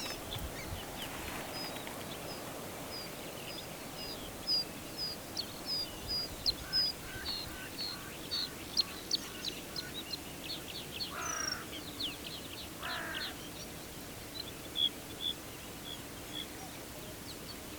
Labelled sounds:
Bluethroat (Luscinia svecica)
- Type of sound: song